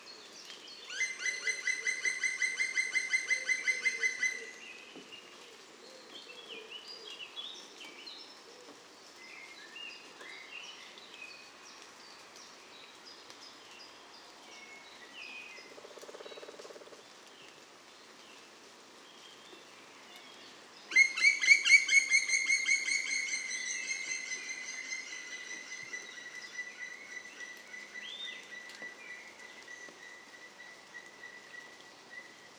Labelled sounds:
Black Woodpecker (Dryocopus martius)
- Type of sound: song
- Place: Galez, Hautes-Pyrénées, Occitanie, France
- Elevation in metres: 460
- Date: 2021-05-15 09:05